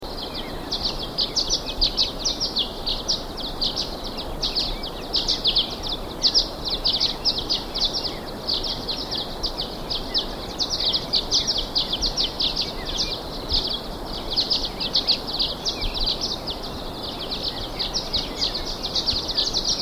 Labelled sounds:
Violet-green Swallow (Tachycineta thalassina)
- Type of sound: dawn song
- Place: Rocky Mountain National Park, CO, United States
- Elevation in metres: 2500
- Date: 2009-07-01
- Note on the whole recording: birds in flight